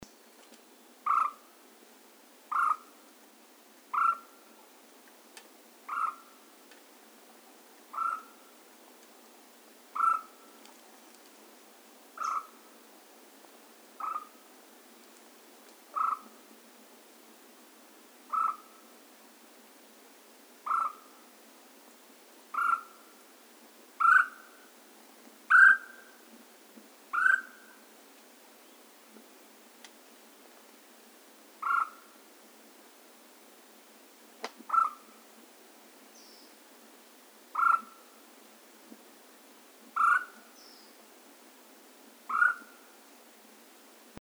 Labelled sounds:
Rufous-tailed Antthrush (Chamaeza ruficauda)
- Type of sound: call
- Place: Agulhas Negras (Puesto de Avanzada), Planalto, PN Itatiaia, Rio de Janeiro, Brazil
- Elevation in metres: 2220
- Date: 2019-06-14 17:30